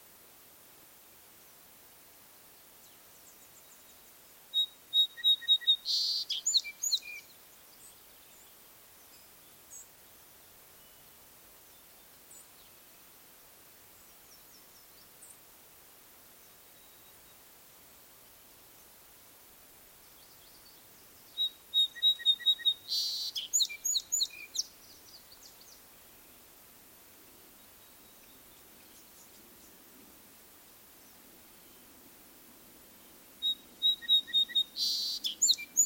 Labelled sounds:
Song Sparrow (Melospiza melodia)
- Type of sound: song